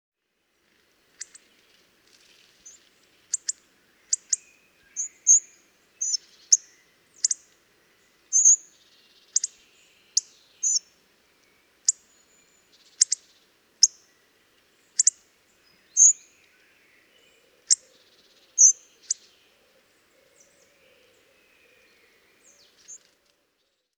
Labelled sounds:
Hawfinch (Coccothraustes coccothraustes)
- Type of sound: alarm call
- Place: Grimault, Yonne, Burgandy, France
- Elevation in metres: 190
- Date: 2006-04-03